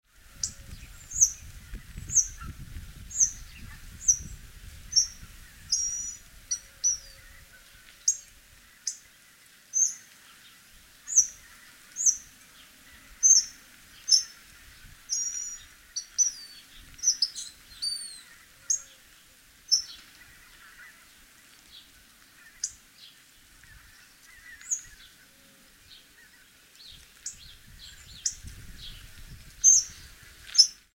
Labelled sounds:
Hawfinch (Coccothraustes coccothraustes)
- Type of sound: song
- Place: Zalk, Kampen, Overijssel, Netherlands
- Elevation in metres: 0
- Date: 2018-02-22 14:30